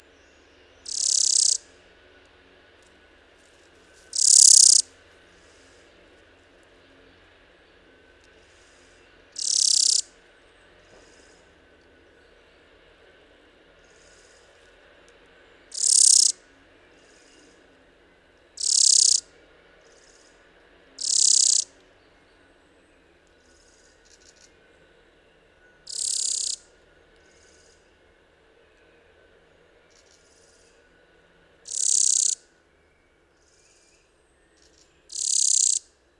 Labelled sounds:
Crescent-chested Warbler (Oreothlypis superciliosa)
- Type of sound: song
- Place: Mex DF entrance Desierto de los Leones, Mexico
- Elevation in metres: 2900
- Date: 2018-05-27 10:00
- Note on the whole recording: wildtronics mono amplified Tascam DR05 Audacity normalize -2 db and Aufilter